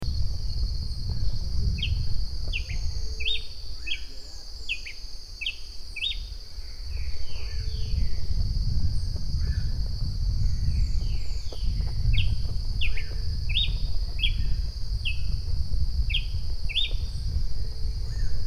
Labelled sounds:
Ruby-crowned Tanager (Tachyphonus coronatus)
- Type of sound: song
- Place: Forestal Belga (Cruce Caballero), San Pedro, Misiones, Argentina
- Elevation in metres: 420
- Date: 2019-10-23 10:00
- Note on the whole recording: BLL539-13 "AVES ARGENTINAS/AOP Inventario Fauna"